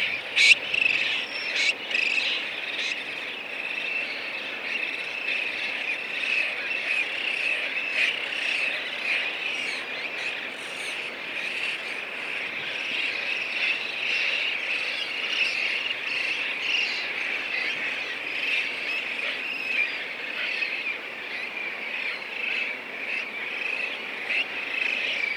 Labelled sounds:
Cassin's Auklet (Ptychoramphus aleuticus)
- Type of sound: song